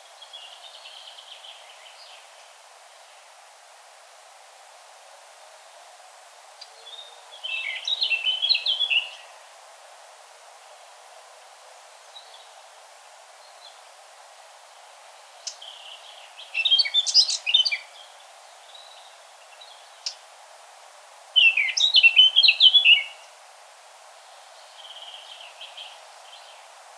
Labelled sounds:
Eurasian Blackcap (Sylvia atricapilla)